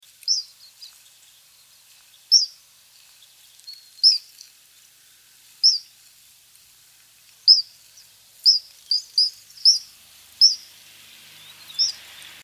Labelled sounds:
Grey-headed Silverbill (Spermestes griseicapilla)
- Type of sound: call
- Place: Buduluk, Oromia, Ethiopia
- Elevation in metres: 1500
- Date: 2015-12-21